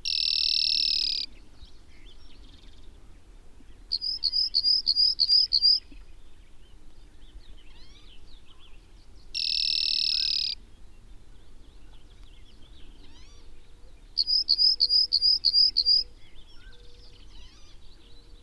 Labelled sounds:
Rock Wren (Salpinctes obsoletus)
- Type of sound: song